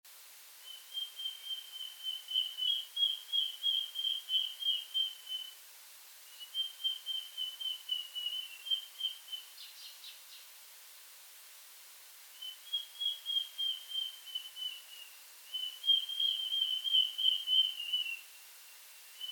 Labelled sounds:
Black-faced Antbird (Myrmoborus myotherinus)
- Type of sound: song
- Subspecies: myotherinus
- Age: adult
- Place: Chalalán Lodge, Parque Nacional Madidi, La Paz, Bolivia
- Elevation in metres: 360
- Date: 2023-10-30 07:21
- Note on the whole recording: seems to be an interaction of multiple birds; unclear, but may be an army ant swarm in the area